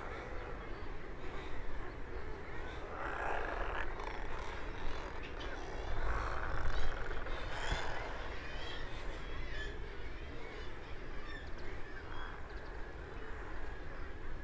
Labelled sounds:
Razorbill (Alca torda)
- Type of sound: call